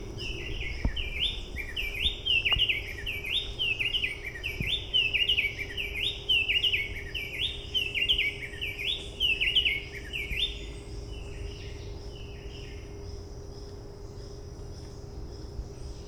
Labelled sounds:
White-breasted Wood Wren (Henicorhina leucosticta)
- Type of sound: duet
- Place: Manizales, Caldas, Colombia
- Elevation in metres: 1300
- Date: 2020-12-20 09:38